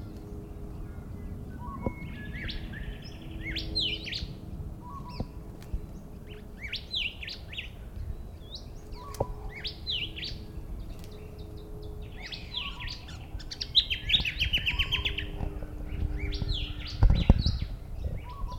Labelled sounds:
Rufous Whistler (Pachycephala rufiventris)
- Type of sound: subsong